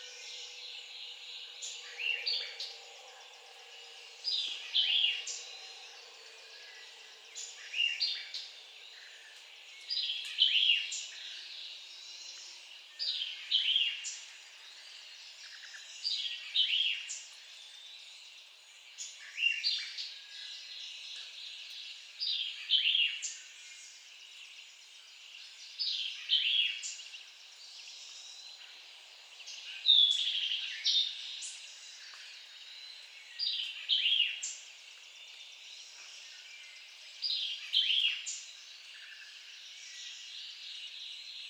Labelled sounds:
White-eyed Vireo (Vireo griseus)
- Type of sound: dawn song